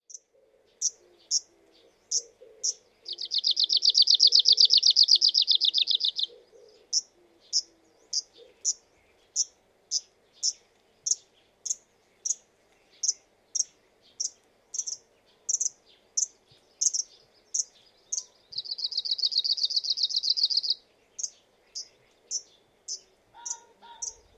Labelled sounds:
Arctic Warbler (Phylloscopus borealis)
- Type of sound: call, song
- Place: Muraviovka Park, Russian Federation
- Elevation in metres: 120
- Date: 2016-05-23 11:08